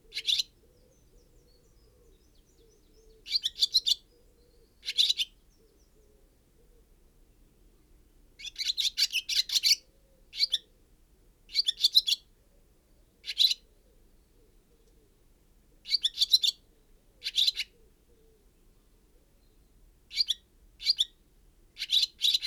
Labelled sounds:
Barn Swallow (Hirundo rustica)
- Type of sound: song